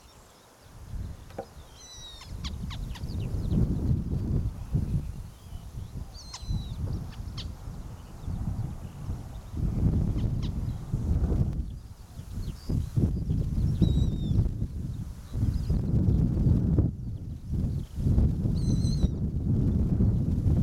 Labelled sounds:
Montagu's Harrier (Circus pygargus)
- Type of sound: call
- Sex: female, male
- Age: adult
- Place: Arrondissement de Niort (near Amuré), Deux-Sèvres, Nouvelle-Aquitaine, France
- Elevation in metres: 20
- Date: 2022-04-27 11:00
- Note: Tascam DR-100 Mkii ; Female calling while the male parades